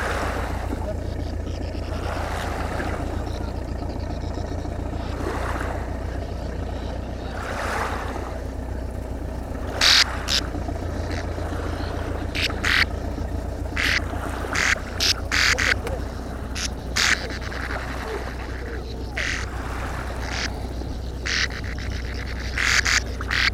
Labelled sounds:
Sand Martin (Riparia riparia)